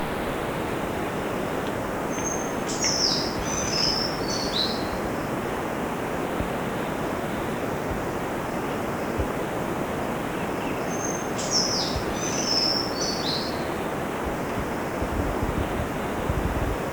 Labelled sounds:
White-gorgeted Flycatcher (Anthipes monileger)
- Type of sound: song
- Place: Bach Ma National Park, Vietnam
- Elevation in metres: 1000
- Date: 2000-04-28